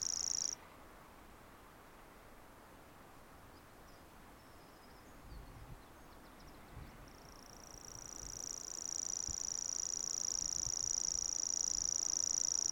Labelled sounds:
Common Grasshopper Warbler (Locustella naevia)
- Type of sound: song